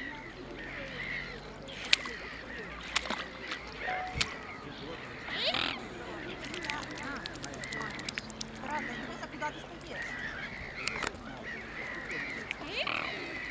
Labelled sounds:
Mute Swan (Cygnus olor)
- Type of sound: call